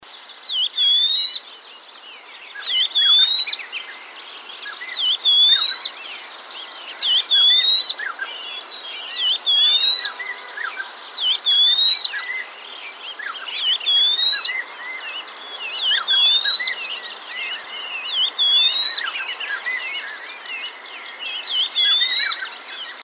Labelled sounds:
Rufous-tailed Babbler (Moupinia poecilotis)
- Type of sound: call
- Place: Erlangshan, Sichuan, China
- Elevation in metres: 2300
- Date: 2014-06-03 08:24
- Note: Same bird as XC183380